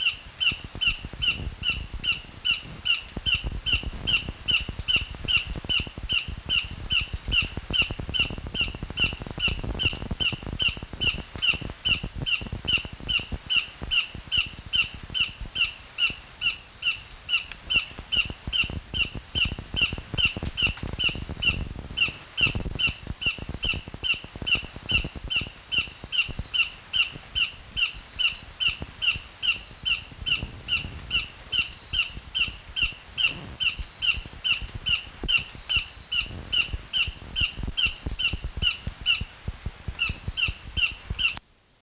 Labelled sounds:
Choco Tapaculo (Scytalopus chocoensis)
- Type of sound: song